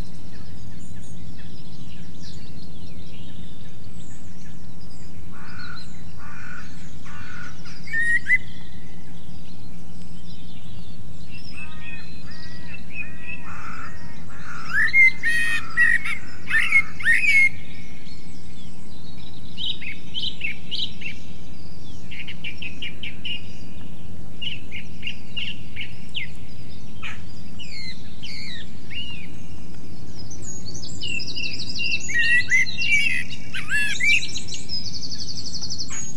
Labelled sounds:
Common Blackbird (Turdus merula)
- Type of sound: song